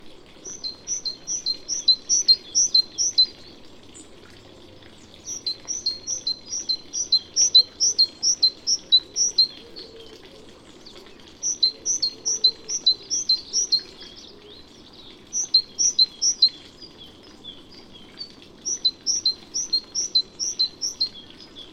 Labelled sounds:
Great Tit (Parus major)
- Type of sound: song
- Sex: male
- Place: Arrondissement d’Ath (near Bernissart), Hainaut, Région Wallonne, Belgium
- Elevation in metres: 30
- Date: 2023-09-10 11:00
- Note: Not edited sound recording